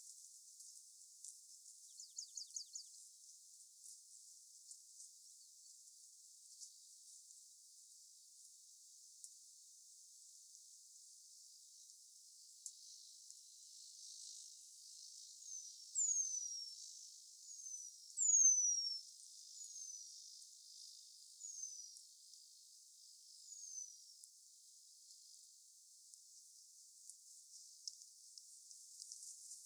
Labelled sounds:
Eurasian Penduline Tit (Remiz pendulinus)